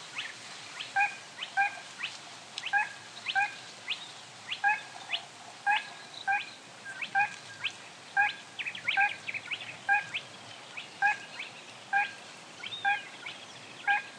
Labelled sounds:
Little Crake (Zapornia parva)
- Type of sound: song